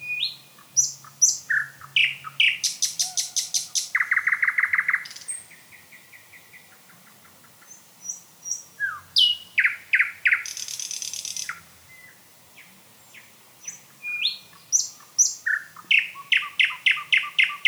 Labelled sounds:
Thrush Nightingale (Luscinia luscinia)
- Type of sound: song